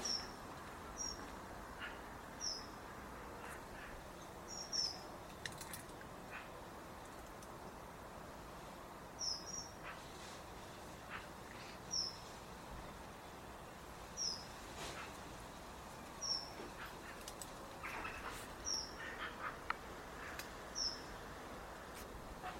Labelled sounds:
Dunnock (Prunella modularis)
- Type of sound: begging call